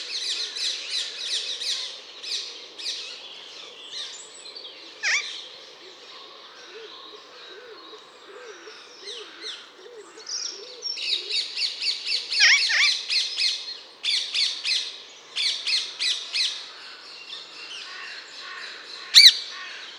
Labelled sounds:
Alexandrine Parakeet (Psittacula eupatria)
- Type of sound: call